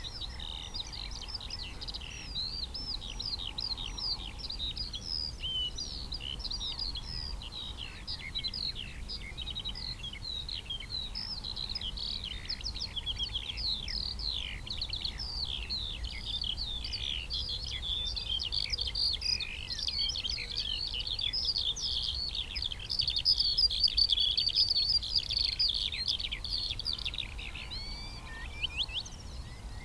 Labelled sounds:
Eurasian Skylark (Alauda arvensis)
- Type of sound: song